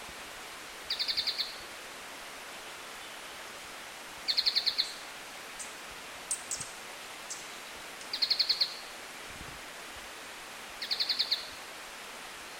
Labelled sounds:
Silvery-fronted Tapaculo (Scytalopus argentifrons)
- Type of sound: call